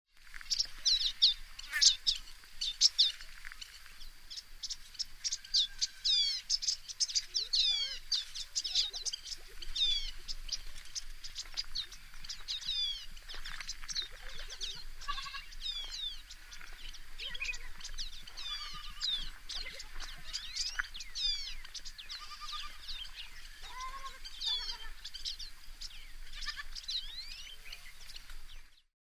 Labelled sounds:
Black-rumped Waxbill (Estrilda troglodytes)
- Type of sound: song
- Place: Damongo road, Northern, Ghana
- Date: 2022-03-15 14:00